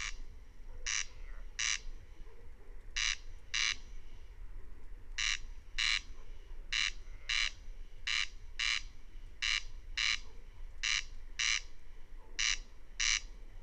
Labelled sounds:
Corn Crake (Crex crex)
- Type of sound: song